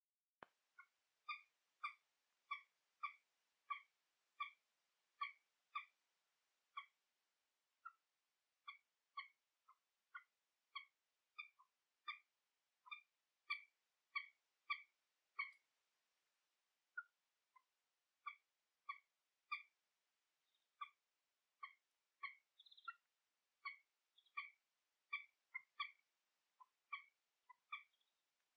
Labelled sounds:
Common Moorhen (Gallinula chloropus)
- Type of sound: call
- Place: Beravci, Općina Velika Kopanica, Brod-Posavina County, Croatia
- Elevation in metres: 80
- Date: 2021-10-17 16:00